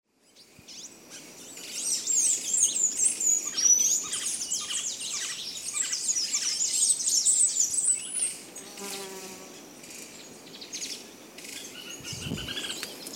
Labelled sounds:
Yellow-tufted Woodpecker (Melanerpes cruentatus)
- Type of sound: song
- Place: ACM Riberas del Zamora, Limón Indanza, Morona Santiago, Ecuador
- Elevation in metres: 650
- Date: 2014-01-21 10:30